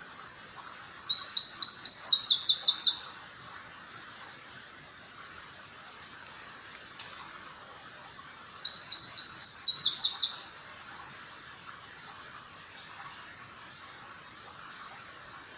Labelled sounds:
Dull-mantled Antbird (Sipia laemosticta)
- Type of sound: song